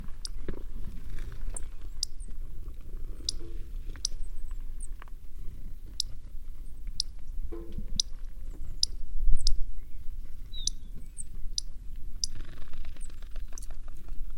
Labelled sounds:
Black-masked Finch (Coryphaspiza melanotis)
- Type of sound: call
- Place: São Roque de Minas, Minas Gerais, Brazil
- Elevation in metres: 1400
- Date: 2018-07-06 07:30